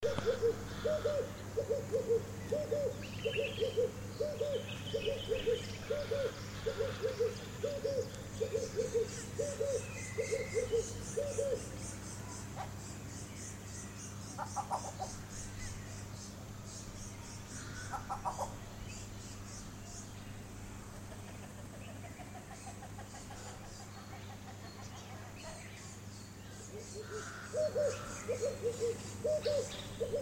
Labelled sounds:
Red-eyed Dove (Streptopelia semitorquata)
- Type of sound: song
- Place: Uganda Lake Victoria Serena Resort, Kyadondo, Mpigi, Central Region, Uganda
- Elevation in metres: 1200
- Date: 2012-12-18 07:00